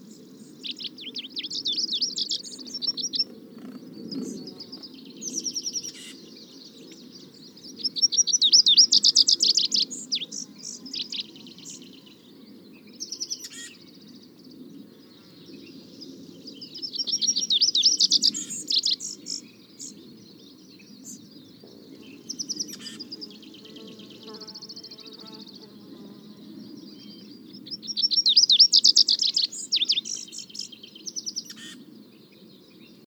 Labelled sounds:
Rufous-crowned Sparrow (Aimophila ruficeps)
- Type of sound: song